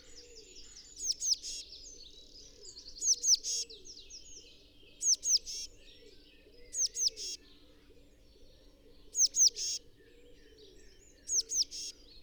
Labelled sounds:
Eurasian Blue Tit (Cyanistes caeruleus)
- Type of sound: call